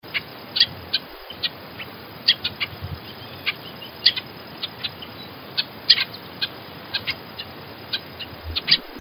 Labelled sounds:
Saffron-cowled Blackbird (Xanthopsar flavus)
- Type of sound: call
- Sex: female
- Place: Capão Alto, Santa Catarina, Brazil
- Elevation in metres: 960
- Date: 2013-01-12 09:30